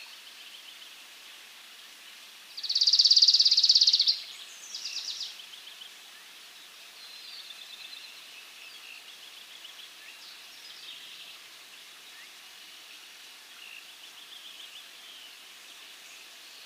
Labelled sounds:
Orange-crowned Warbler (Leiothlypis celata)
- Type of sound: song